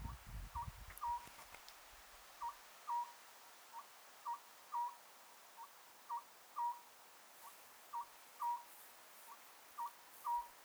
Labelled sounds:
Oriental Scops Owl (Otus sunia)
- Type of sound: song
- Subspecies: stictonotus
- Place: Beijing, Peking University Campus, China
- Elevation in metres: 50
- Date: 2021-04-12 20:31